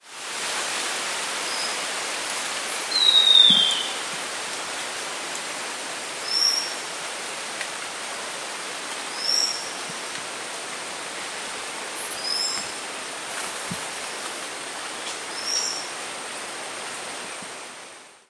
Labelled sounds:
Black-faced Hawk (Leucopternis melanops)
- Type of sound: call, song
- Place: Roura, Beauséjour, French Guiana
- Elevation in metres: 110
- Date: 2019-09-22 16:30
- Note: One adult song followed by juvenile calls